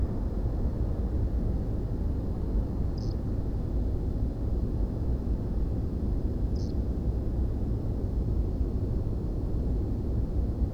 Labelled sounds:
Corn Bunting (Emberiza calandra)
- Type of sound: nocturnal flight call
- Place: Tarnos, Landes, Nouvelle-Aquitaine, France
- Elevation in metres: 40
- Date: 2021-05-26 02:50